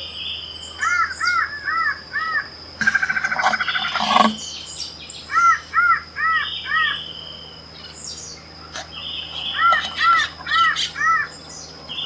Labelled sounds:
Planalto Slaty Antshrike (Thamnophilus pelzelni)
- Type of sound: song